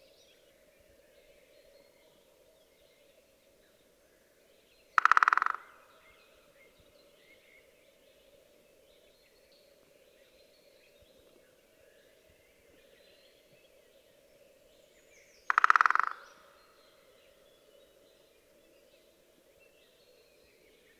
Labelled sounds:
Great Spotted Woodpecker (Dendrocopos major)
- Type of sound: drumming